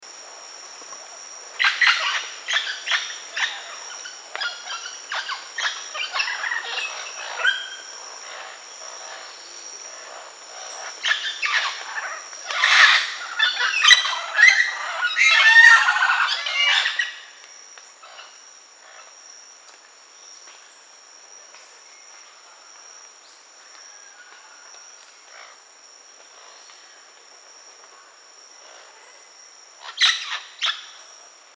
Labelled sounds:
Northern Mealy Amazon (Amazona guatemalae)
- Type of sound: call
- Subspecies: virenticeps
- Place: La Selva Biological Station, Costa Rica
- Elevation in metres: 60
- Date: 2016-12-02 06:04
- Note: [Northern Mealy Amazon - Amazona guatemalae virenticeps - is split from [Southern] Mealy Amazon (Wenner et al. 2012, HBW Alive)]